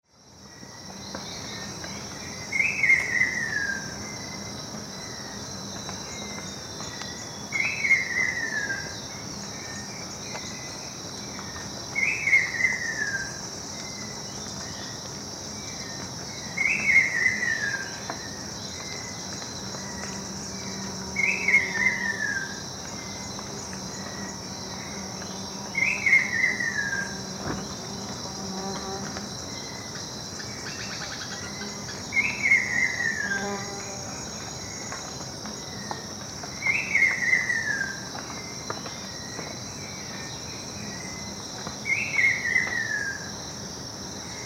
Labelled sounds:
Slate-colored Grosbeak (Saltator grossus)
- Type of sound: song
- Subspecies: grossus
- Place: Morona-Santiago: e-slope Cord. de Cutucú: Uuntsuants, Ecuador
- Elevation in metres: 650
- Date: 2002-01-21